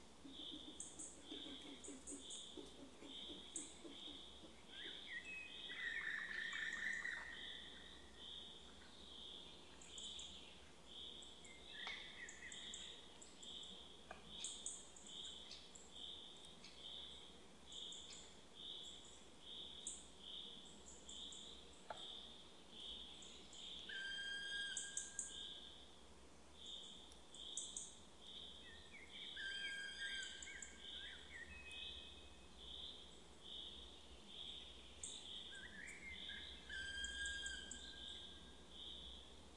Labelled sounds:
Black Woodpecker (Dryocopus martius)
- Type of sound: call, flight call, wing beats
- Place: Stolowe Mts. NP, Kudowa-Zdrój, kłodzki, Województwo dolnośląskie, Poland
- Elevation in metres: 750
- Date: 2022-06-25 20:10